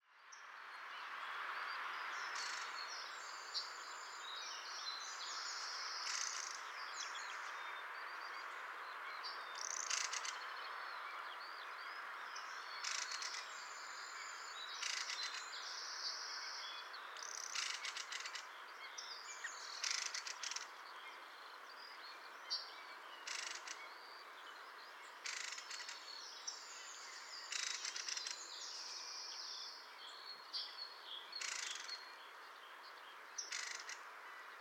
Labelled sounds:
Mistle Thrush (Turdus viscivorus)
- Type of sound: call, flight call
- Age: adult
- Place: Sandemar, Sweden
- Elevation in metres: 10
- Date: 2022-05-07 06:30
- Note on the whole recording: Probable adult pair, flew into trees from pasture and began to call in the light rain